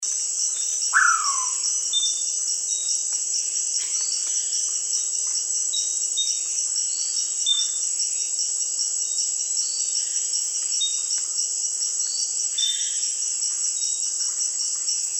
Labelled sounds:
Ocellated Poorwill (Nyctiphrynus ocellatus)
- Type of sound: song
- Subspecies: ocellatus
- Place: Cristalino Jungle Lodge, MT, Brazil
- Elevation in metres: 250
- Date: 2003-11-27 17:53